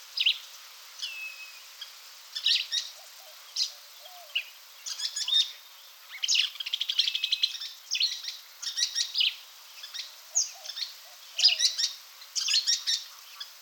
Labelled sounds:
Yellow-green Vireo (Vireo flavoviridis)
- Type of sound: song